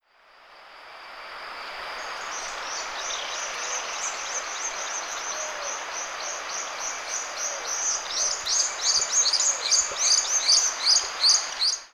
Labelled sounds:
White-collared Swift (Streptoprocne zonaris)
- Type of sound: flight call, song
- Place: Salto Encantado Provincial Park, Misiones, Argentina
- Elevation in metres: 460
- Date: 2013-08-16 18:30
- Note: Bando muy numeroso congregándose en vuelo (en círculos) sobre la cascada de Salto Encantado, antes de largarse en picada para atravesar la caída de agua